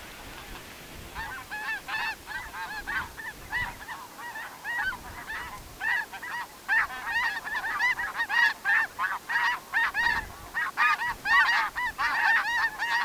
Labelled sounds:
Snow Goose (Anser caerulescens)